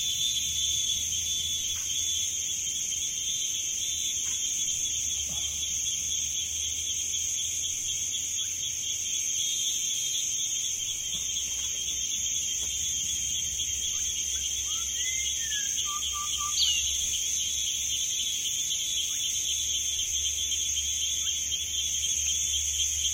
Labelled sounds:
Antioquia Wren (Thryophilus sernai)
- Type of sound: song